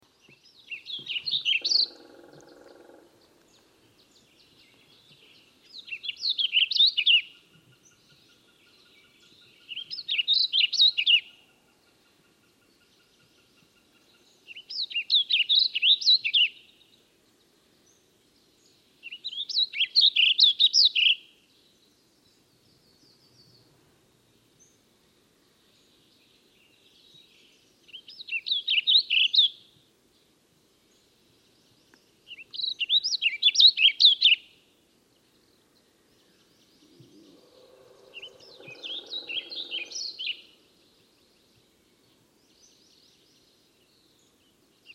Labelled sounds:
Warbling Vireo (Vireo gilvus)
- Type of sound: song
- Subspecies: brewsteri
- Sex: male
- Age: adult
- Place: Hannagan Meadow region, Greenlee County, Arizona, United States
- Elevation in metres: 2600
- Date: 2019-05-31 06:02
- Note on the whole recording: not seen; singing from a Douglas Fir; year in file name is incorrect